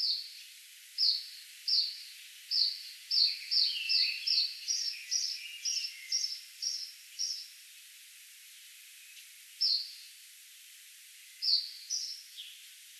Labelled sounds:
House Sparrow (Passer domesticus)
- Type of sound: song